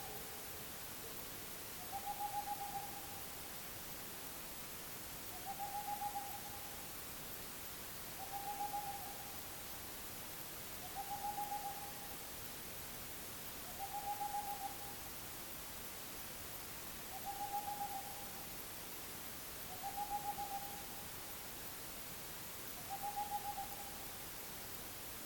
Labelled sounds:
Boreal Owl (Aegolius funereus)
- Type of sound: song